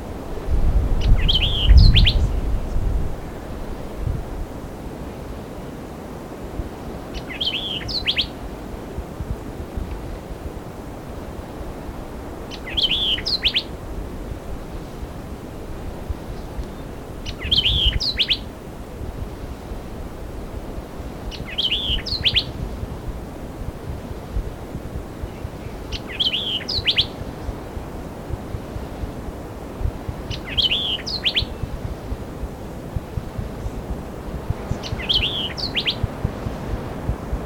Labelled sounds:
White-eyed Vireo (Vireo griseus)
- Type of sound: song